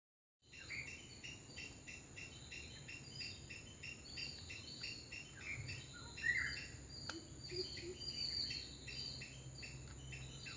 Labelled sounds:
Greater Coucal (Centropus sinensis)
- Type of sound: call, subsong
- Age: adult
- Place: Horana (near Olaboduwa), Colombo, Western Province, Sri Lanka
- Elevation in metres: 20
- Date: 2023-06-06 09:30